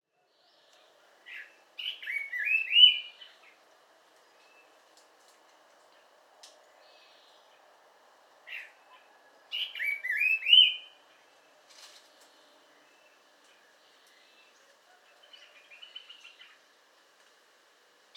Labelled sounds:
White-chested Babbler (Pellorneum rostratum)
- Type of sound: song
- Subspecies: rostratum
- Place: Gunung Kijang, Bintan Regency, Riau Islands, Indonesia
- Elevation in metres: 0
- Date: 2024-04-06 13:00